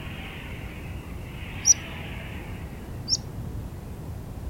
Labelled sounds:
Meadow Pipit (Anthus pratensis)
- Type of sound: flight call
- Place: Tessenderlo, Limburg, Vlaanderen, Belgium
- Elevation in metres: 30
- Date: 2017-10-30